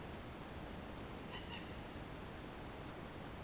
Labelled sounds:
Common Moorhen (Gallinula chloropus)
- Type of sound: nocturnal flight call
- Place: Great Britain (near London), Greater London, England, United Kingdom
- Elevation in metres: 70
- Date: 2021-03-02 02:30